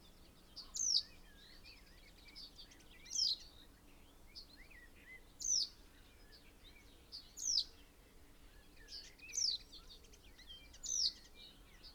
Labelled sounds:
Western Yellow Wagtail (Motacilla flava)